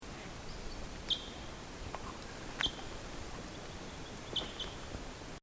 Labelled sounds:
Red Crossbill (Loxia curvirostra)
- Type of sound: flight call
- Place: Rustler Park, Chiricahua Mountains, Cochise County, Arizona, United States
- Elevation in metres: 2600
- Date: 2013-11-18 09:30
- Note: Recording trimmed down from 5 minutes to just this few seconds. Amplified by 5. This is presumably a Type 6 Red Crossbill, but so few recordings exist it is tough to tell. The bird was seen--it had a massive bill--but the flight calls do not necessarily match the existing Type 6 recordings. Bird gave the first flight call when perched, and then darted off to join a flock of other crossbills whose call notes can be faintly heard in the background. This is a joining of XC155257 and XC155258